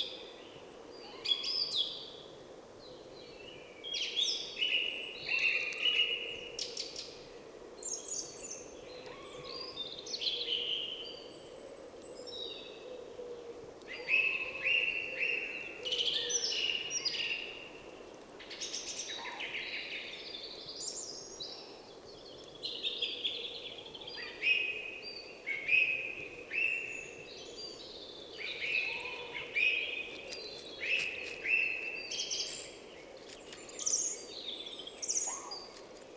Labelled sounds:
Hazel Grouse (Tetrastes bonasia)